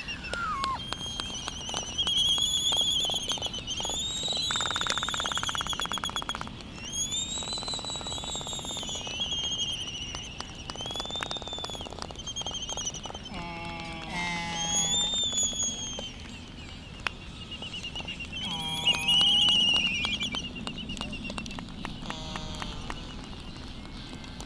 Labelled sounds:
Laysan Albatross (Phoebastria immutabilis)